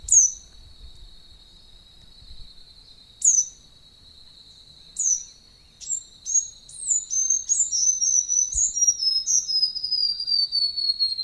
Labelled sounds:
White-rimmed Warbler (Myiothlypis leucoblephara)
- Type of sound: song
- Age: adult
- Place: Reserva Natural Tapyta, Distrito San Juan Nepomuceno, Departamento Caazapá, Paraguay
- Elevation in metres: 180
- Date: 2014-03-06 08:00
- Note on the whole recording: Recorded in Atlantic Forest